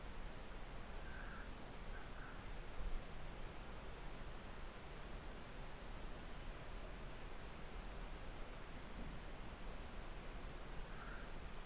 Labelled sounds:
Handsome Spurfowl (Pternistis nobilis)
- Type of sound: call
- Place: Rwenzori Mountains, Western Region, Uganda
- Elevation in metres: 2600
- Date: 2023-06-26 17:30